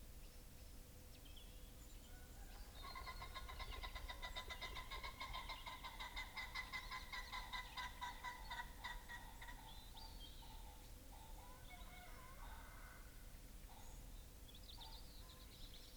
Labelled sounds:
Common Pheasant (Phasianus colchicus)
- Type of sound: call, flight call
- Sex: male
- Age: adult
- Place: Ryedale District (near Helperthorpe), North Yorkshire, England, United Kingdom
- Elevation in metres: 80
- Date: 2021-02-03 07:49